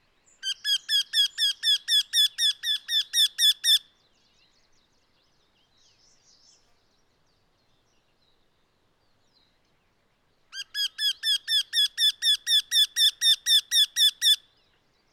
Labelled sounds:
Eurasian Wryneck (Jynx torquilla)
- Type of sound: song